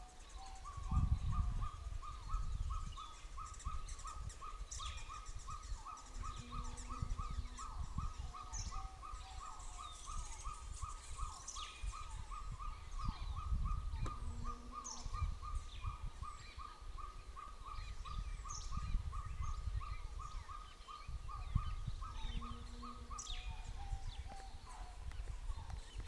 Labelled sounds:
Costa Rican Pygmy Owl (Glaucidium costaricanum)
- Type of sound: call